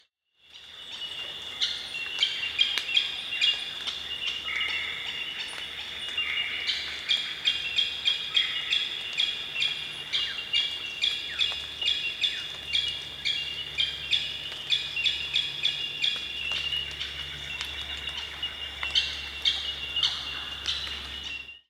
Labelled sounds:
Bell Miner (Manorina melanophrys)
- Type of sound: call
- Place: Dharug National Park (near Gunderman), New South Wales, Australia
- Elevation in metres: 220
- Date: 2015-03-20 07:00